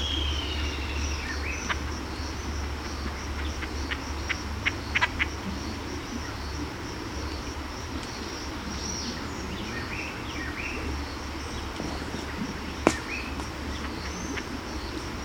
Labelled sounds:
Henna-capped Foliage-gleaner (Clibanornis rectirostris)